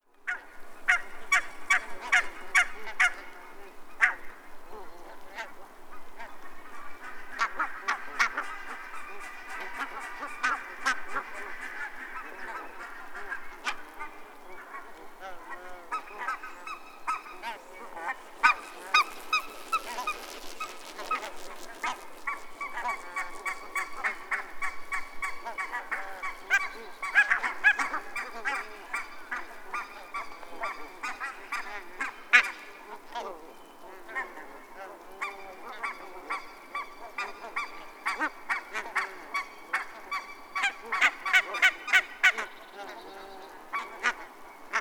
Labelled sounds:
Barnacle Goose (Branta leucopsis)
- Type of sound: Flock of Barnacle geese feeding in the park
- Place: Helsinki (near Helsingfors), Helsinki, Uusimaa, Finland
- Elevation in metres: 10
- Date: 2016-04-23 14:00
- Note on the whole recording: Barnacle geese flock of about 80 birds feeding in Kaivopuisto park lawn, Helsinki. Recording was edited -12dB below 200Hz frequencies to fade background noise